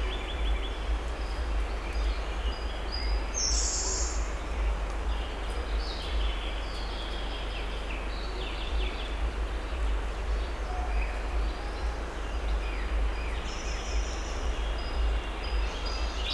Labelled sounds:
Ural Owl (Strix uralensis)